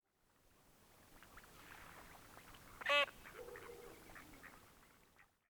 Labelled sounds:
Eurasian Teal (Anas crecca)
- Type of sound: call
- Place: Gmina Krzywiń (near Krzywiń), Powiat kościański, Wielkopolskie, Poland
- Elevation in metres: 70
- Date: 2021-08-12 00:23